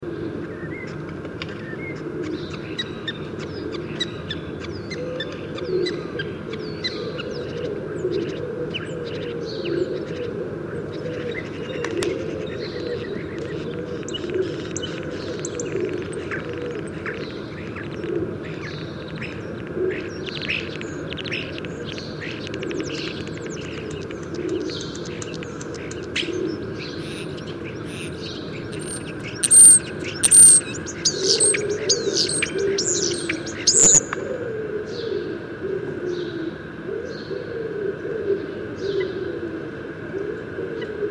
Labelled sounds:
Common Starling (Sturnus vulgaris)
- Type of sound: song
- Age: adult
- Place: Villeurbanne, Rhône, Auvergne-Rhône-Alpes, France
- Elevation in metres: 170
- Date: 2020-03-22 07:30